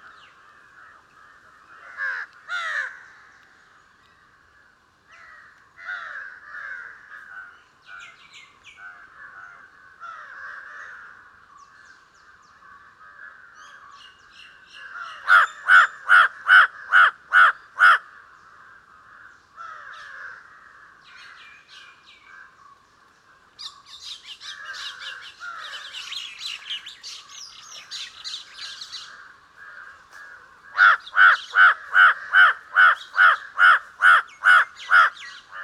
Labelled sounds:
Large-billed Crow (Corvus macrorhynchos)